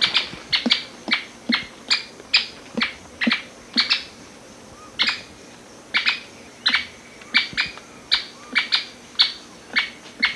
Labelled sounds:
Straight-billed Woodcreeper (Dendroplex picus)
- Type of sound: call